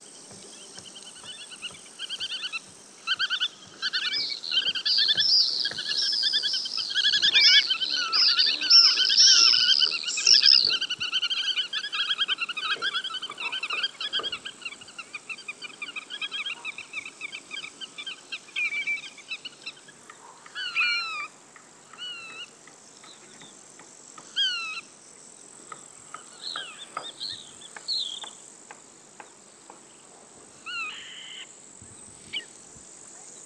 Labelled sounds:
Black-tailed Godwit (Limosa limosa)
- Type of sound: alarm call
- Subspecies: melanuroides
- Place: Bereiven Monastery, Mongolia
- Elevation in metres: 1325
- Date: 2010-07-26 12:00